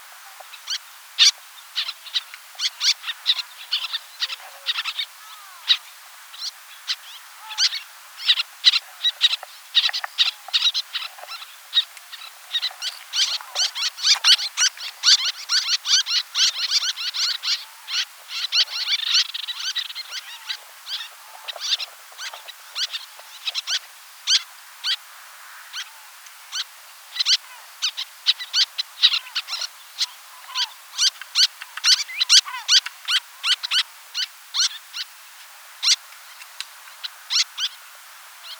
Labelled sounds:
Little Tern (Sternula albifrons)
- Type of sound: call, flight call
- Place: Saintes-Maries-de-la-Mer, Bouches-du-Rhône, Provence-Alpes-Côte d'Azur, France
- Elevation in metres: 0
- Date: 2017-05-26 20:00